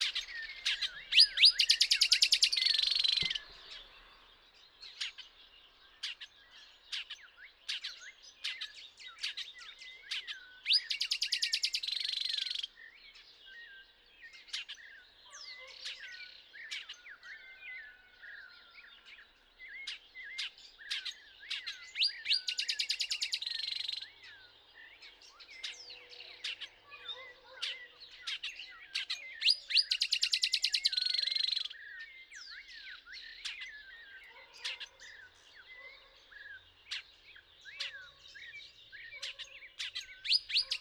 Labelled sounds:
White-throated Towhee (Melozone albicollis)
- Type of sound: song
- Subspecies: albicollis
- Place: Oaxaca, San Augustin Etla, terreno de Golf, Mexico
- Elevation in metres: 1700
- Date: 2020-05-08 06:30